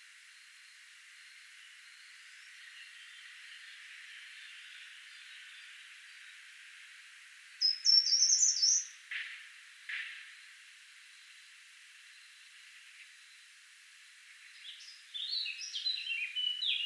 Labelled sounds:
Short-toed Treecreeper (Certhia brachydactyla)
- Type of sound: song